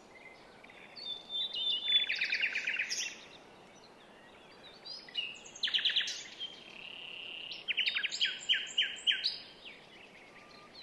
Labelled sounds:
Common Nightingale (Luscinia megarhynchos)
- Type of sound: song